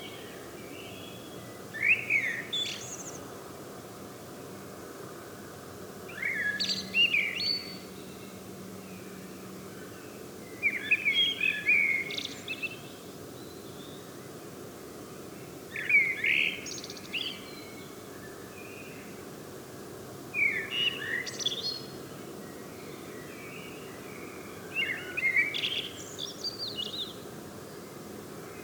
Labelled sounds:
Common Blackbird (Turdus merula)
- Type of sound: song